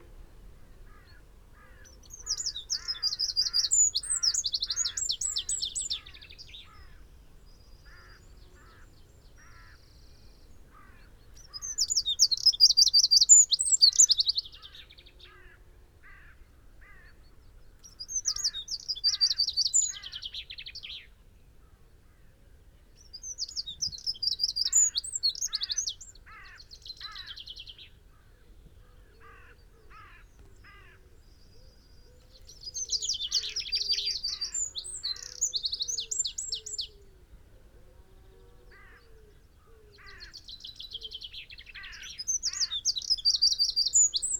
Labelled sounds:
Eurasian Wren (Troglodytes troglodytes)
- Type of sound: song
- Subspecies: troglodytes
- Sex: male
- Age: adult
- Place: Ryedale District (near Helperthorpe), North Yorkshire, England, United Kingdom
- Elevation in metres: 80
- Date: 2021-03-20 07:13